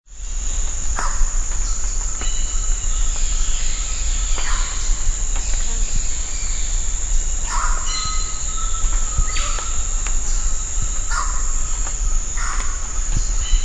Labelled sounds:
Band-tailed Oropendola (Cacicus latirostris)
- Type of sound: call?
- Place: Otorongo Lodge, Loreto, Peru
- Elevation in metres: 100
- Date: 2010-05-30 8:45
- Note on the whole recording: River island virtually on south bank of Amazon. Brotogeris in BG probably White-winged Parakeet